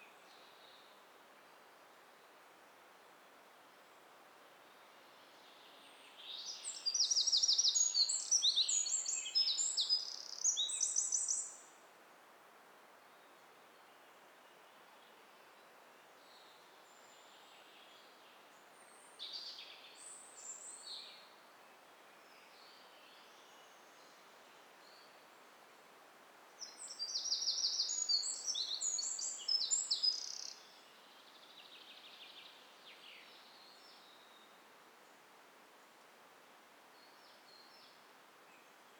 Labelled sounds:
Eurasian Wren (Troglodytes troglodytes)
- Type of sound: song